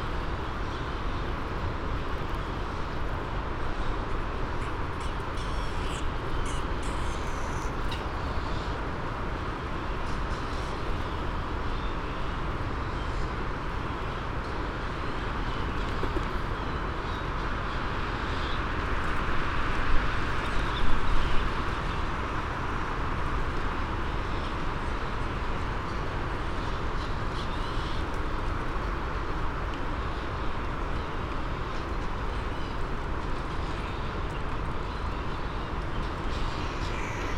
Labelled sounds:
Bonin Petrel (Pterodroma hypoleuca)